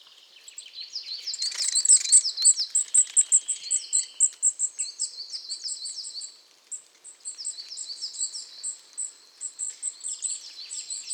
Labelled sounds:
Common Firecrest (Regulus ignicapilla)
- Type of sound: alarm call, call, flight call
- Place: Grande-Rivière Château, Jura, Bourgogne-Franche-Comté, France
- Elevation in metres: 900
- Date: 2021-04-18 09:30